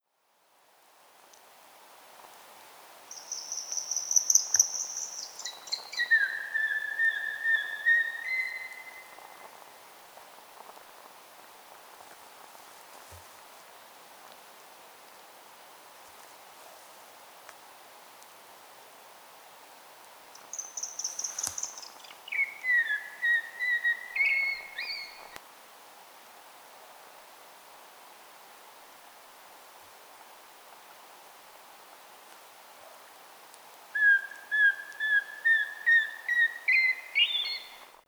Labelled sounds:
Eurasian Pygmy Owl (Glaucidium passerinum)
- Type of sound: subsong
- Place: Selgise, Peipsiääre Parish, Tartu maakond, Estonia
- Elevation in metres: 70
- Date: 2020-12-13 08:30